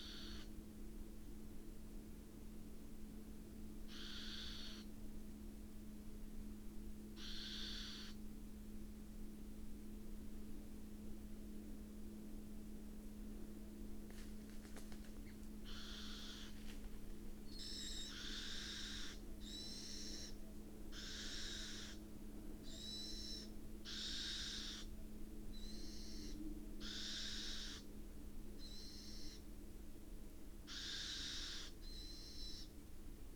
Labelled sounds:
Little Owl (Athene noctua)
- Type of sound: call